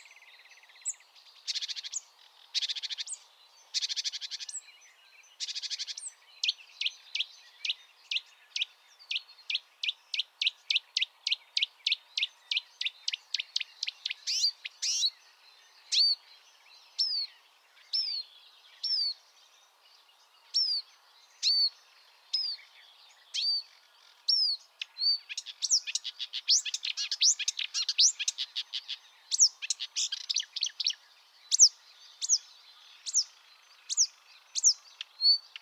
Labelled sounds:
Marsh Warbler (Acrocephalus palustris)
- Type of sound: song